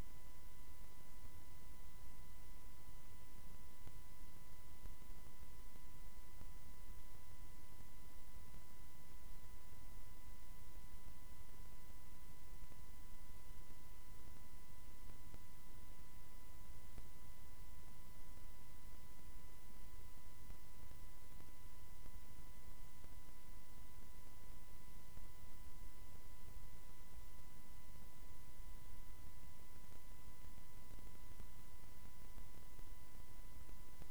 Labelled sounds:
Chorthippus binotatus
- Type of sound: calling song